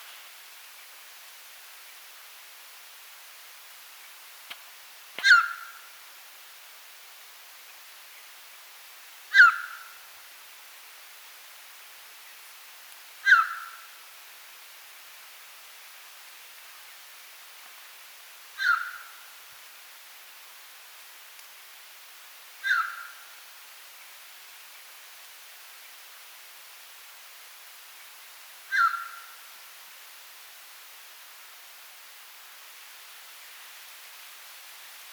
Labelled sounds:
Silver-crowned Friarbird (Philemon argenticeps)
- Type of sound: call
- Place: Kakadu, West Arnhem Shire, Northern Territory, Australia
- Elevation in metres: 10
- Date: 2019-08-29 08:00
- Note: Natural calls from single individual